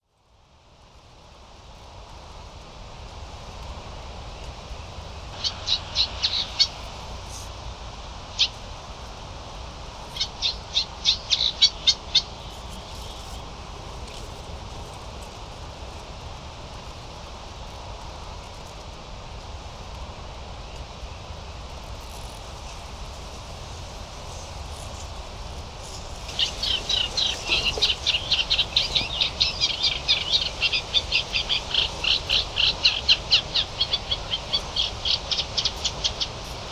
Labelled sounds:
Eurasian Reed Warbler (Acrocephalus scirpaceus)
- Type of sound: song
- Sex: male
- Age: adult
- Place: Iseo, Provincia di Brescia, Lombardia, Italy
- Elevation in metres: 190
- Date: 2021-05-26 07:11